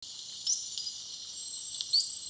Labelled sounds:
Long-tailed Hermit (Phaethornis superciliosus)
- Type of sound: flight call
- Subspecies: muelleri
- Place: Paragominas, Paragominas, Pará, Brazil
- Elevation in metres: 80
- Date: 2019-01-28 05:30
- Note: FCF 2559